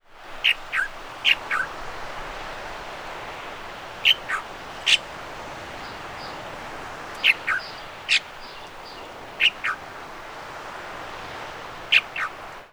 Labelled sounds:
Espanola Mockingbird (Mimus macdonaldi)
- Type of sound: call
- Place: Espanola, Galapagos, Ecuador
- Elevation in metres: 120
- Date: 2024-02-27 16:21